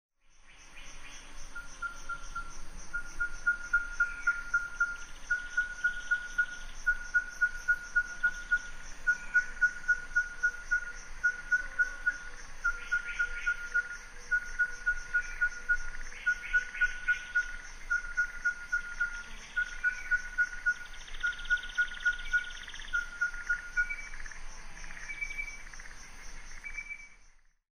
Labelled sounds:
Yellow-throated Tinkerbird (Pogoniulus subsulphureus)